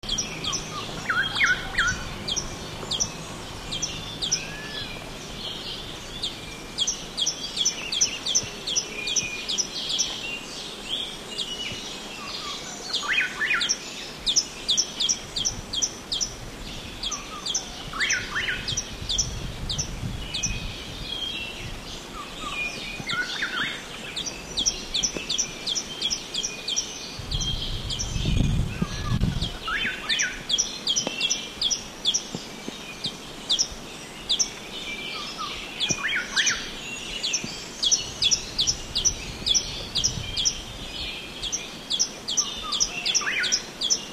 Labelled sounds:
Golden-winged Cacique (Cacicus chrysopterus)
- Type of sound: song
- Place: Calilegua NP, Jujuy, Argentina
- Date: 1997-02-10